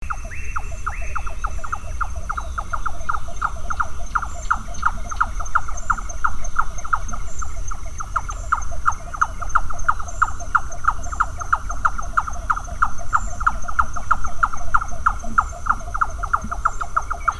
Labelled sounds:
Jungle Nightjar (Caprimulgus indicus)
- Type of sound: flight call
- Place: Tambdi Surla, Bhagwan Mahaveer Wildlife Sanctuary, Goa, India
- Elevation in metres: 190
- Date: 2011-03-31 06:30